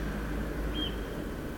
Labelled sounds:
Eurasian Oystercatcher (Haematopus ostralegus)
- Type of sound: nocturnal flight call
- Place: Uppsala, Uppsala, Uppsala län, Sweden
- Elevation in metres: 30
- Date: 2022-08-08 00:10